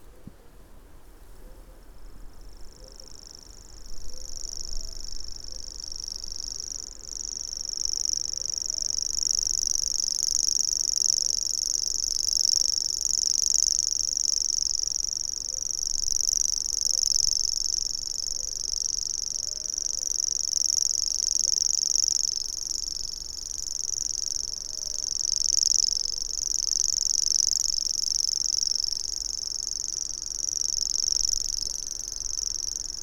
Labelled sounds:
Common Grasshopper Warbler (Locustella naevia)
- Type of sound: song
- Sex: male
- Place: Dervaig, Argyll and Bute, Scotland, United Kingdom
- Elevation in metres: 0
- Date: 2011-05-02 21:17